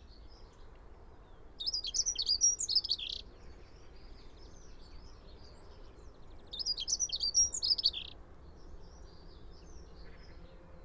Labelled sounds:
Dunnock (Prunella modularis)
- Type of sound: song